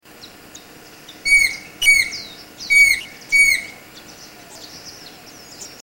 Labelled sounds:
Yellow-browed Woodpecker (Piculus aurulentus)
- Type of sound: song
- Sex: male
- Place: Hotel Donati, Itatiaia NP, Rio de Janeiro state, Brazil
- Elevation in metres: 950
- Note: Male making a hole on the trunk of the tree to nest